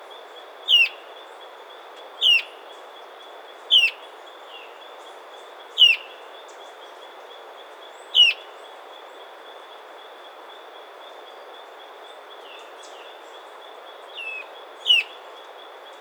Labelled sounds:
Parker's Antbird (Cercomacroides parkeri)
- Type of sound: call
- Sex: female, male
- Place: Santuario de Flora y Fauna Otún-Quimbaya, Pereira, Risaralda, Colombia
- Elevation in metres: 1700
- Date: 2018-11-14 16:30